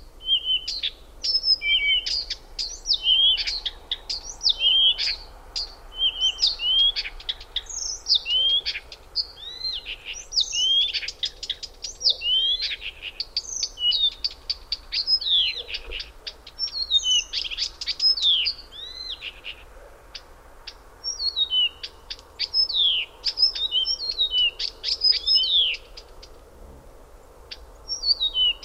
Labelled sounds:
Blyth's Reed Warbler (Acrocephalus dumetorum)